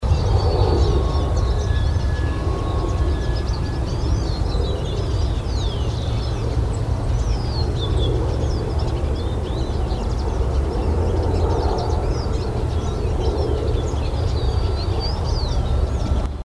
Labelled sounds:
Andean Siskin (Spinus spinescens)
- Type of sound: song
- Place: Humedal Jaboque, ciudad de Bogota, Colombia
- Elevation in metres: 2300
- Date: 2011-10-28 08:00